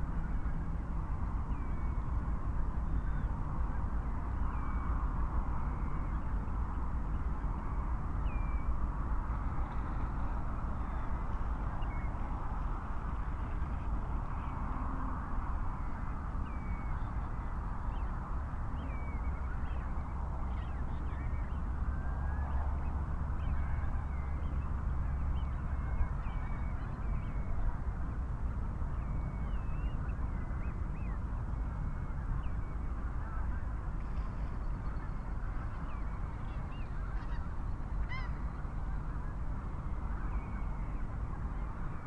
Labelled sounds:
Pink-footed Goose (Anser brachyrhynchus)